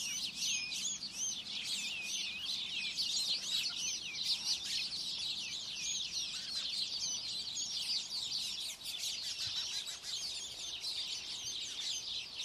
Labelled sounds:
Spanish Sparrow (Passer hispaniolensis)